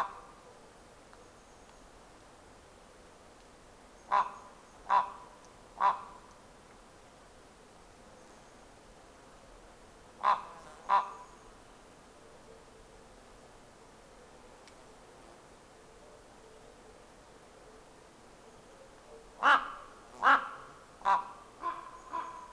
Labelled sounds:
Northern Raven (Corvus corax)
- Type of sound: call